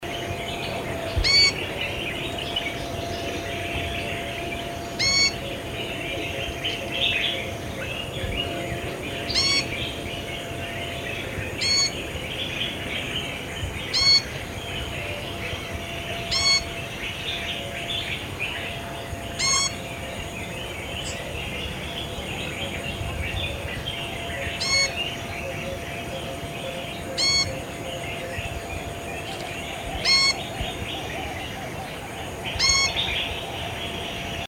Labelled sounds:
Grey-backed Camaroptera (Camaroptera brevicaudata)
- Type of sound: scold
- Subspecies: brevicaudata
- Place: Abuko Nature Reserve, Gambia
- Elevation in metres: 15